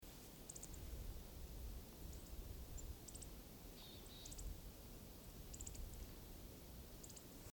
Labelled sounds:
Meadow Bunting (Emberiza cioides)
- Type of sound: call
- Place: Lingshan Scenic Area, Beijing, China
- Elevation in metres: 1500
- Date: 2022-01-02 09:00